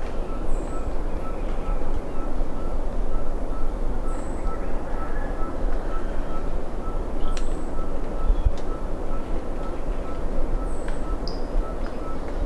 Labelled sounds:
Cloud-forest Pygmy Owl (Glaucidium nubicola)
- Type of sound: song